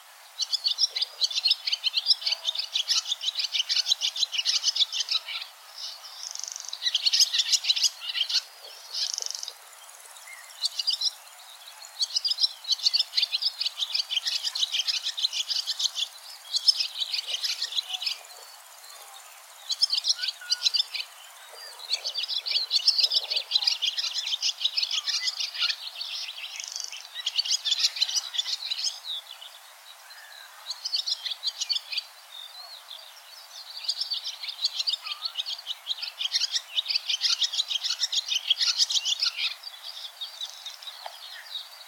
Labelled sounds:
Barn Swallow (Hirundo rustica)
- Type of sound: song
- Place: Haeska, Matsalu National Park, Estonia
- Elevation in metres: 10
- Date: 2016-06-25 18:43